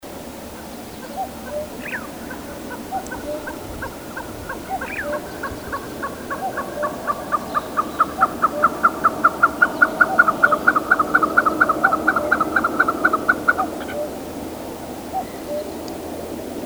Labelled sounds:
Przevalski's Partridge (Alectoris magna)
- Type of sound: song
- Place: Qinghai; in Chulan Range between Chulan and Chaka, China
- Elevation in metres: 3100
- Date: 2013-06-13 07:00